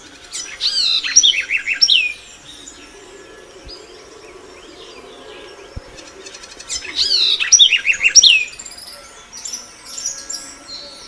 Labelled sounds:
House Wren (Troglodytes aedon)
- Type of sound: song